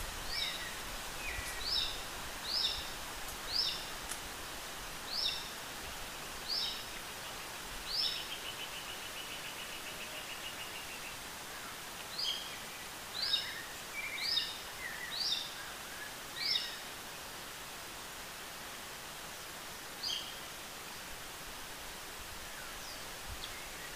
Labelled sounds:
Black-and-white Hawk-Eagle (Spizaetus melanoleucus)
- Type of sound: begging call